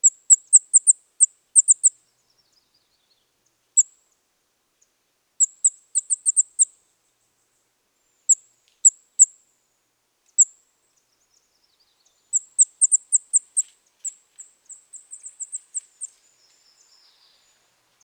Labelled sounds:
Western Spindalis (Spindalis zena)